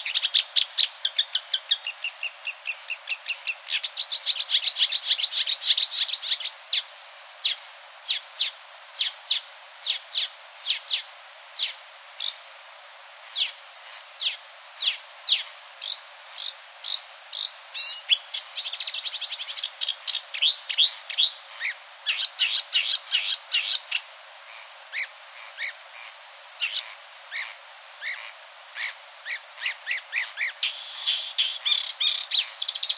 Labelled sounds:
Marsh Warbler (Acrocephalus palustris)